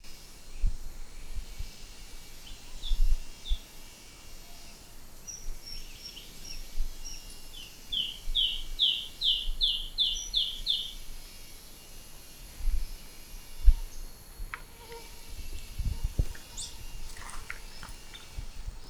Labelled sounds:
Bare-crowned Antbird (Gymnocichla nudiceps)
- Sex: male
- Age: adult
- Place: Reserva El Roble, Pto Nare, Antioquia, Colombia
- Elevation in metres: 150
- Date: 2023-03-12 09:00